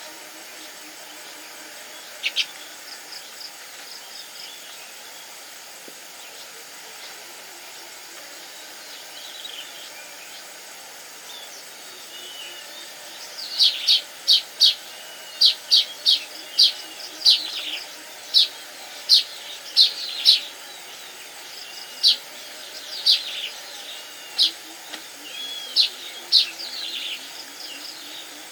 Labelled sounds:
Baya Weaver (Ploceus philippinus)
- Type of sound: call